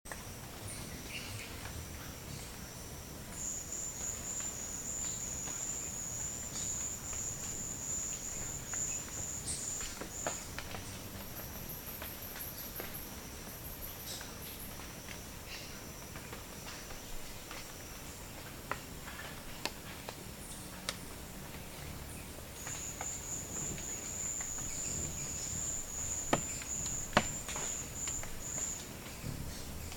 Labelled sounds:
Red-legged Honeycreeper (Cyanerpes cyaneus)
- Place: PNN Chiribiquete, cuñaré, Colombia
- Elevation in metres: 350
- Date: 2000-01-11